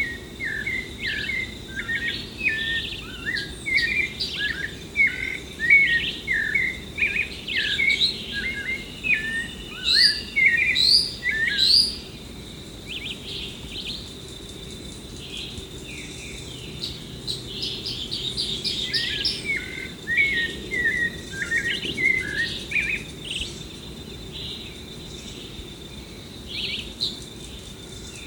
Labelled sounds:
White-necked Thrush (Turdus albicollis)
- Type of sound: song